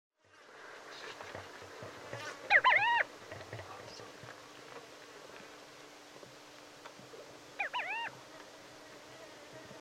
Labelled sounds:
Namaqua Sandgrouse (Pterocles namaqua)
- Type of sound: call
- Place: Spreethoogte Pass area, Namibia
- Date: 2016-11-07 10:00